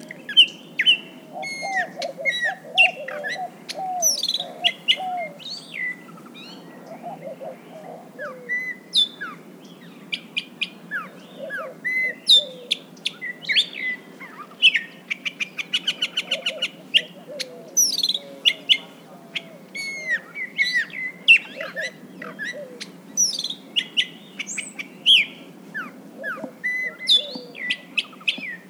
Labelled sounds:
Ocellated Thrasher (Toxostoma ocellatum)
- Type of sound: song